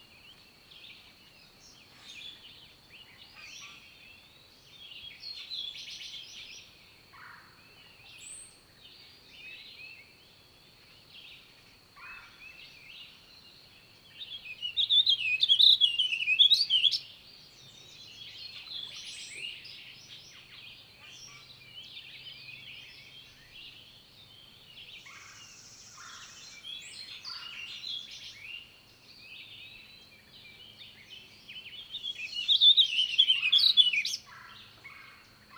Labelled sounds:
Warbling Vireo (Vireo gilvus)
- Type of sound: song